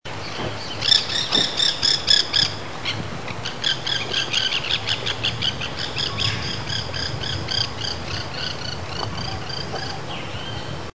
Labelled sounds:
White Woodpecker (Melanerpes candidus)
- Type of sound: call
- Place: Serra do Mel, Serra do Mel, Rio Grande do Norte, Brazil
- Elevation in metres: 220
- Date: 2008-08-17 09:00